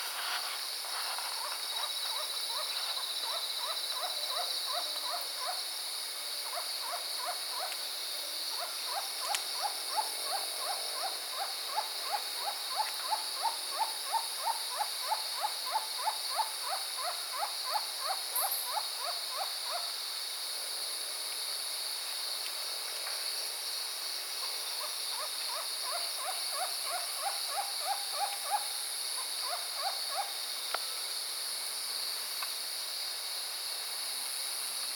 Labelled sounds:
Speckled Boobook (Ninox punctulata)
- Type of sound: call
- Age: adult
- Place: Pekuburan Kel.Mongan Moningka, Kota Tomohon, Sulawesi Utara, Indonesia
- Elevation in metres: 1100
- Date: 2022-09-23 21:30
- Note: Calls from single individual perched in tree about 10 meters above ground